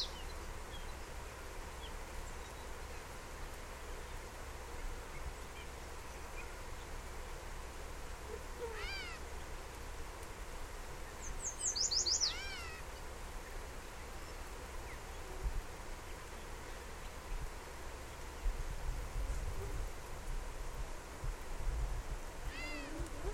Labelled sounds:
Grey Catbird (Dumetella carolinensis)
- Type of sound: song